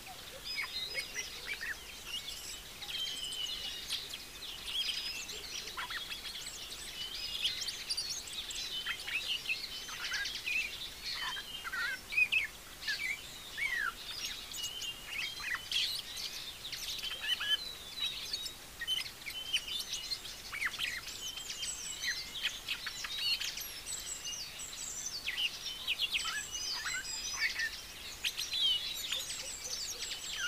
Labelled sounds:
Song Thrush (Turdus philomelos)
- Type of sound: subsong